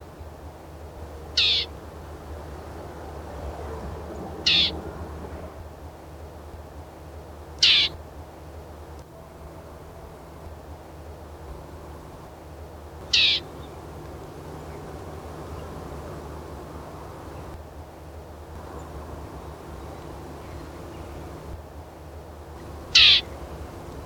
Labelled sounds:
Dartford Warbler (Curruca undata)
- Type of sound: call
- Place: Orbetello lagoon, Orbetello, Italy
- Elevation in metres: 0
- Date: 2006-10-10 06:30